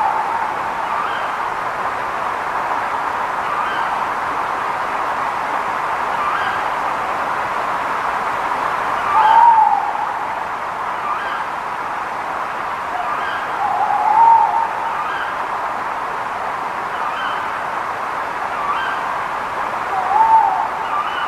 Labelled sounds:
Tawny Owl (Strix aluco)